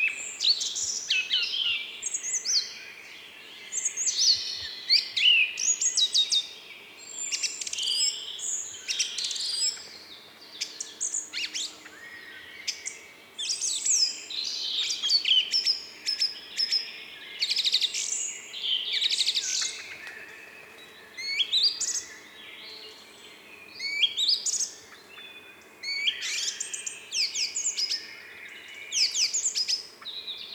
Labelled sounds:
Song Thrush (Turdus philomelos)
- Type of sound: song